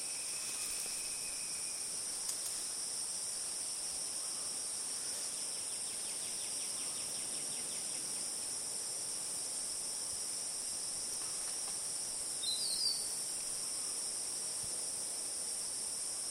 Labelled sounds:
Wallacean Cuckooshrike (Coracina personata)
- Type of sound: call